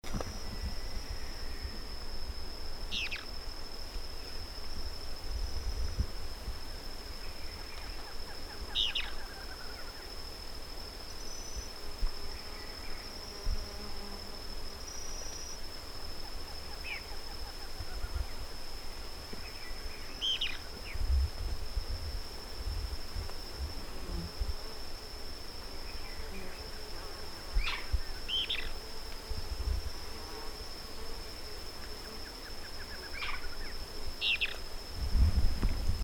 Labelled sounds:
Plain-crested Elaenia (Elaenia cristata)
- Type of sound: call
- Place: Jauru, Mato Grosso, Brazil
- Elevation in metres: 500
- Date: 2014-03-25 09:30